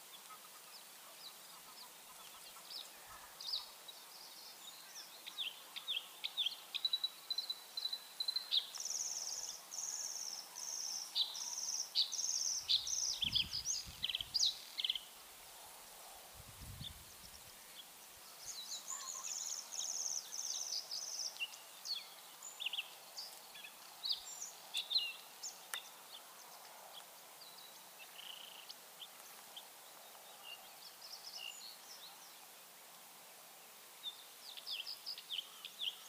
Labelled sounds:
Bluethroat (Luscinia svecica)
- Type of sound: song
- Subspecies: cyanecula
- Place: Uckermark (near Schwedt), Gatow, Fiddichower Polder, Brandenburg, Germany
- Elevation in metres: 0
- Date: 2022-04-16 09:00